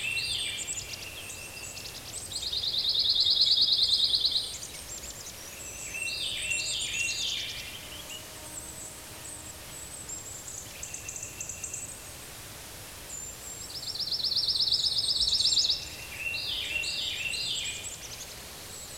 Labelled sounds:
Pine Warbler (Setophaga pinus)
- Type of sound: song